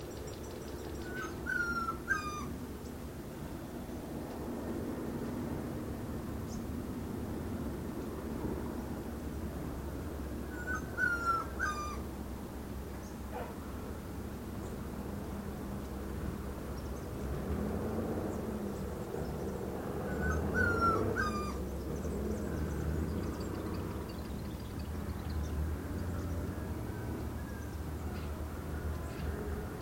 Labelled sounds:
Chestnut-crowned Antpitta (Grallaria ruficapilla)
- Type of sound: song
- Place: San Juan de Pasto, Corregimiento de Daza, Nariño, Colombia
- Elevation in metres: 2800
- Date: 2005-10-21 9:12
- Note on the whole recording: juvenil??